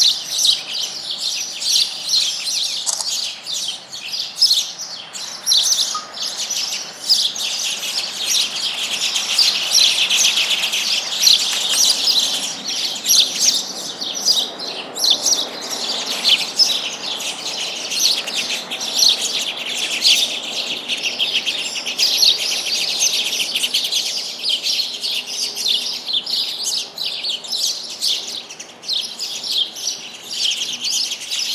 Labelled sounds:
Spanish Sparrow (Passer hispaniolensis)
- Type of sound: call